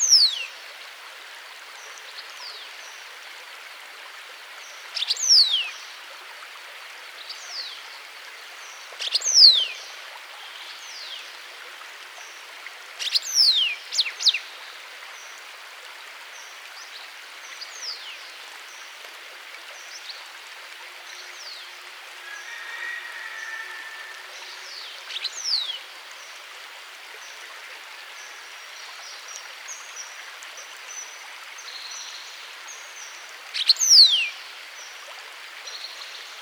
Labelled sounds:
White-browed Wagtail (Motacilla maderaspatensis)
- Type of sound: call